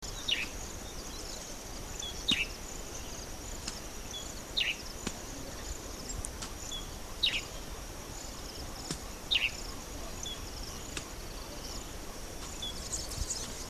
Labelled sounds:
Northern Grey-headed Sparrow (Passer griseus)
- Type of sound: song
- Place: Kisere Forest (2X2kms) next to Kakamega Forest, Kenya
- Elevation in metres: 1600
- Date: 2012-04-08